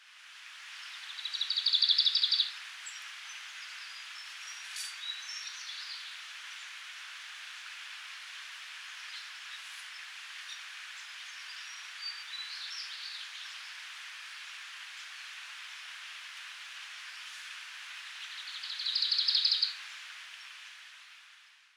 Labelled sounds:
Hume's Treecreeper (Certhia manipurensis)
- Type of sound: song
- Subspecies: laotiana
- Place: Phou Sam Soum, Xiangkhouang, Laos
- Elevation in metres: 2400
- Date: 2021-01-19 11:00
- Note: Initially a mystery recording. Warbling song, in montane forest, in valley with small stream (+2300m). Ssp. as per BoW: "Tranninh Plateau (around Xieng Khouang), in NC Laos."